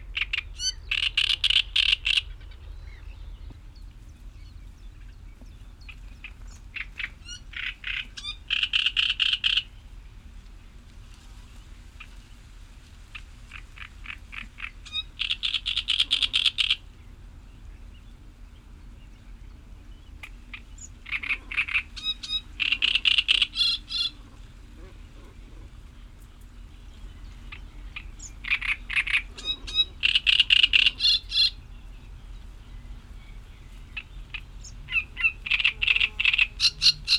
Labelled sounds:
Great Reed Warbler (Acrocephalus arundinaceus)
- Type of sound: song